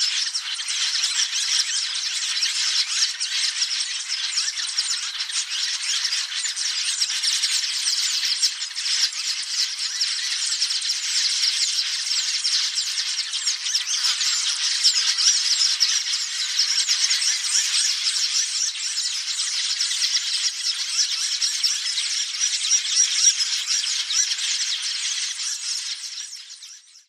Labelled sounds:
Village Weaver (Ploceus cucullatus)
- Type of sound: call